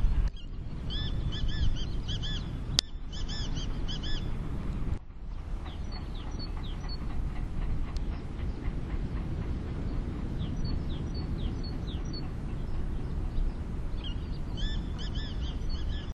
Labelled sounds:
Black Francolin (Francolinus francolinus)
- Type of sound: call